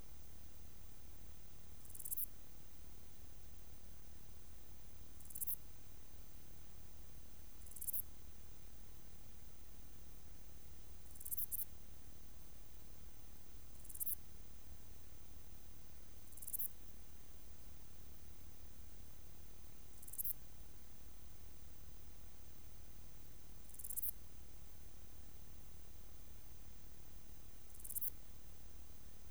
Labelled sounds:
Zapatero's Saddle Bush-cricket (Albarracinia zapaterii)
- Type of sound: calling song